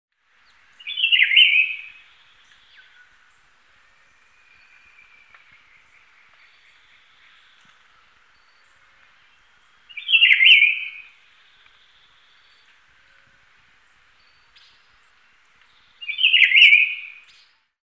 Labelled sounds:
Rufous-browed Peppershrike (Cyclarhis gujanensis)
- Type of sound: song
- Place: Gavilan road, Amazonas, Venezuela
- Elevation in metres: 100
- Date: 1997-03-28 07:00
- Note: ID certainty 100%. (Archiv. tape 58 side A track 12 seq. A)